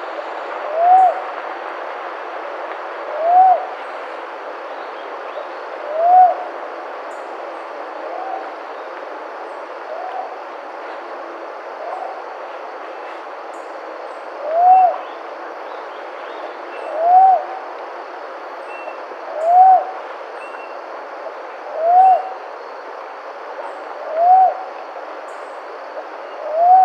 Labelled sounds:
Sultan's Cuckoo-Dove (Macropygia doreya)
- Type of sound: song